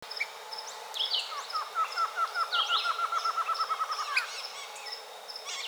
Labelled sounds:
Barred Antshrike (Thamnophilus doliatus)
- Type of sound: song
- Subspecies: capistratus
- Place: Montanha, Espírito Santo, Brazil
- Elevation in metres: 190
- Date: 2020-11-19 06:30
- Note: FCF 02938